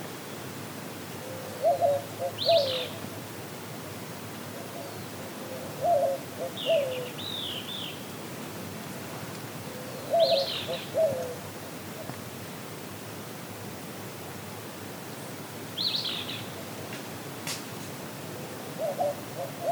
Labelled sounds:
Caribbean Elaenia (Elaenia martinica)
- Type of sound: song